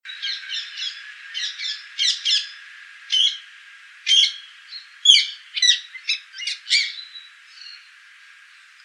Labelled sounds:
Rose-ringed Parakeet (Psittacula krameri)
- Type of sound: flight call
- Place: Montpellier, Hérault, Languedoc-Roussillon, France
- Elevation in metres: 50
- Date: 2019-03-09 09:00